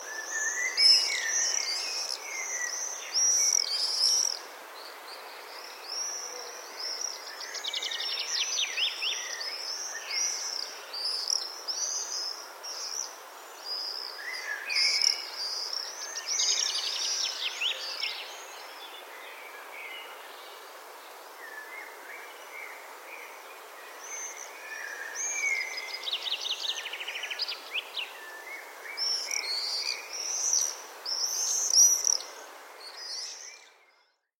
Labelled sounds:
Common Swift (Apus apus)
- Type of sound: flight call
- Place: Bern, Bern, Bern, Switzerland
- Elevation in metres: 550
- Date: 2017-07-03 21:00